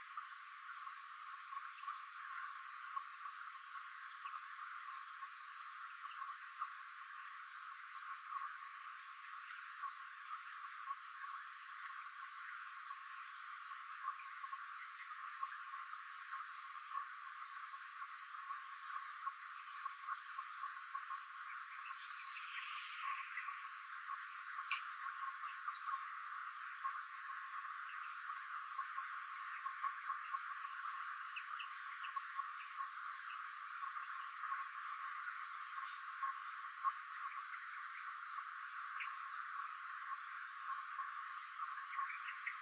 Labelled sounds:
Hawfinch (Coccothraustes coccothraustes)